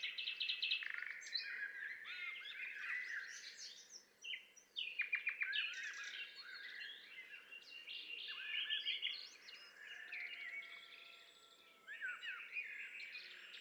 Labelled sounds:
Common Nightingale (Luscinia megarhynchos)
- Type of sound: song